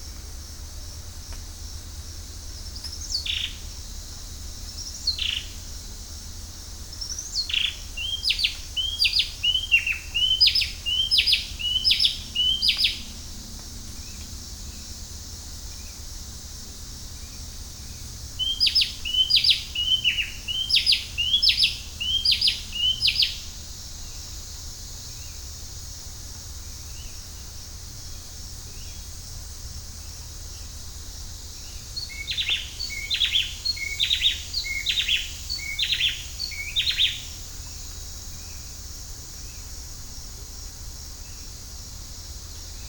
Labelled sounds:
Bay Wren (Cantorchilus nigricapillus)
- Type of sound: song